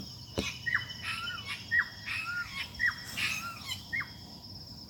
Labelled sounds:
Little Friarbird (Philemon citreogularis)
- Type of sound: song
- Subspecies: sordidus
- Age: adult
- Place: Leanyer, City of Darwin, Northern Territory, Australia
- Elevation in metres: 10
- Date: 2021-11-13 06:20